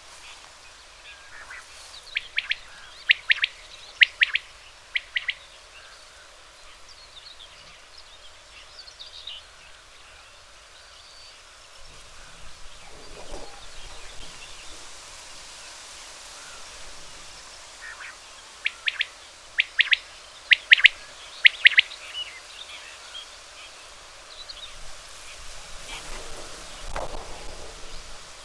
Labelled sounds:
Common Quail (Coturnix coturnix)
- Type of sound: song